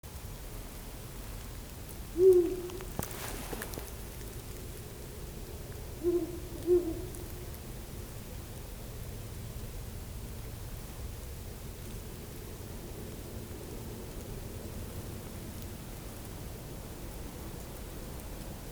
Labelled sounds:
Ural Owl (Strix uralensis)
- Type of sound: song
- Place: Burunduki, Krasnoarmeysky District, Chuvashia, Russian Federation
- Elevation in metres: 150
- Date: 2014-04-22 00:00